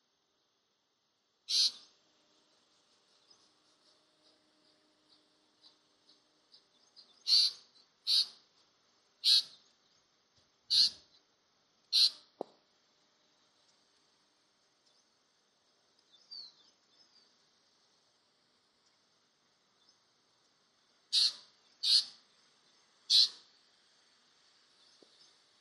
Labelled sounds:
Bay-backed Shrike (Lanius vittatus)
- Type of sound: alarm call, call
- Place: Bhusawal, Jalgaon, Maharashtra, India
- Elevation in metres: 200
- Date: 2016-09-28